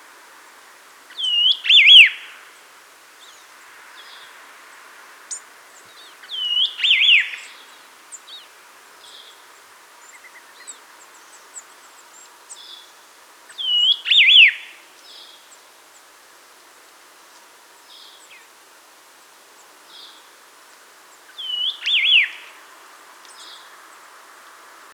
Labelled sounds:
Black-faced Laughingthrush (Trochalopteron affine)
- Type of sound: song